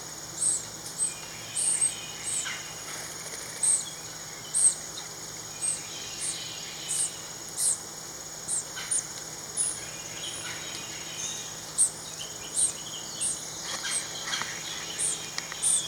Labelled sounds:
Red-bellied Woodpecker (Melanerpes carolinus)